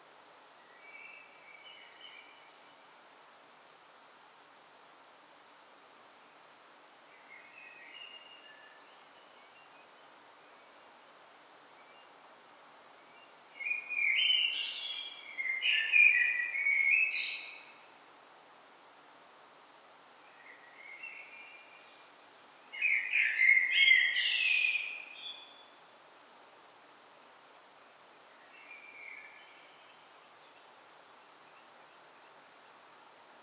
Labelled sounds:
Common Blackbird (Turdus merula)
- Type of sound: song